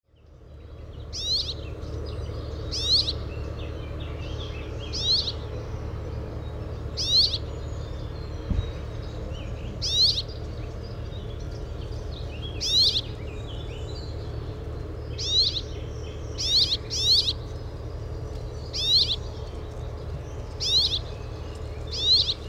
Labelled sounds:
Rock Sparrow (Petronia petronia)
- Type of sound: call
- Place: Alt Penedès (near Sant Llorenç d'Hortons), Barcelona, Catalunya, Spain
- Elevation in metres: 220
- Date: 2020-06-06 11:00